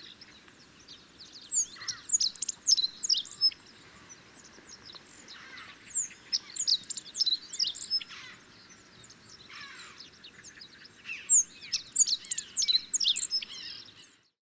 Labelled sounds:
Godlewski's Bunting (Emberiza godlewskii)
- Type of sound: song